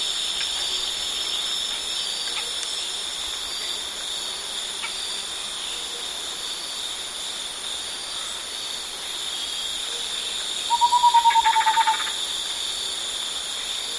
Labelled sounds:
Chestnut-winged Babbler (Cyanoderma erythropterum)
- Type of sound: call, song
- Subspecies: erythropterum
- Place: Taman Negara, Pahang, Malaysia
- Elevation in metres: 100
- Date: 2013-09-10 10:30